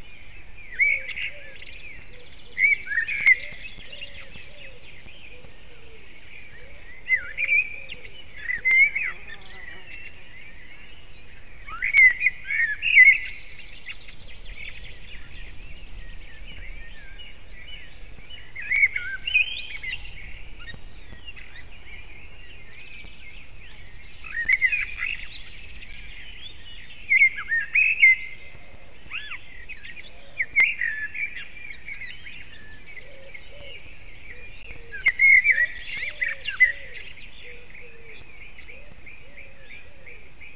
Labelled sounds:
Common Blackbird (Turdus merula)